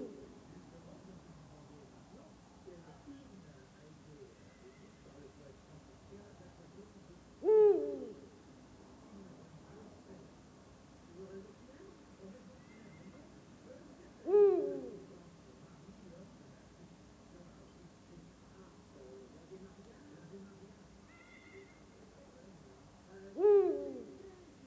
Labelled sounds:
Eurasian Eagle-Owl (Bubo bubo)
- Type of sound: song